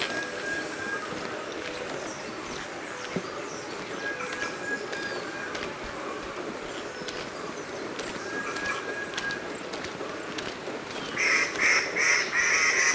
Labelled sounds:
White-bellied Treepie (Dendrocitta leucogastra)
- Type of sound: call
- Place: Kakkadampoyil, Malappuram, Kerala, India
- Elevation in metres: 650
- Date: 2014-12-20 10:00